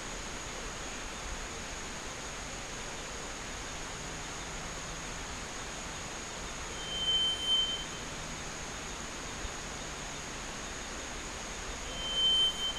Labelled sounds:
Rufous-throated Solitaire (Myadestes genibarbis)
- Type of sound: song